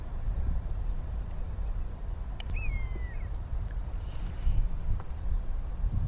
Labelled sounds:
Common Buzzard (Buteo buteo)
- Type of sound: flight call
- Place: Veiga da Areosa (near Viana do Castelo), Viana do Castelo, Portugal
- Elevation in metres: 10
- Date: 2023-10-05 11:36